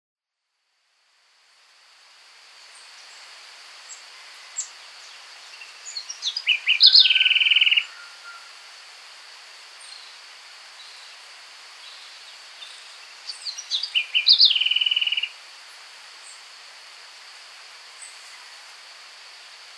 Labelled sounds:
House Wren (Troglodytes aedon)
- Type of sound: song
- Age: adult
- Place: El Eden del Combeima, Ibagué, Tolima, Colombia
- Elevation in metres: 1600
- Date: 2022-11-05 07:26